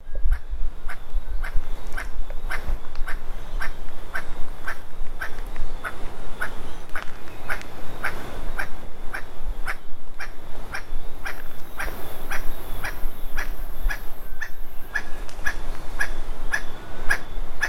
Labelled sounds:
White-throated Toucanet (Aulacorhynchus albivitta)
- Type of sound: song
- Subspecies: griseigularis
- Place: AICA La Patasola, Vereda Boquía, Salento, Quindio, Colombia
- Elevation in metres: 2300
- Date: 2012-07-22 07:30
- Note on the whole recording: Ref OHM100d. One Singing along the edge forest. 20m to mic. Montane Forest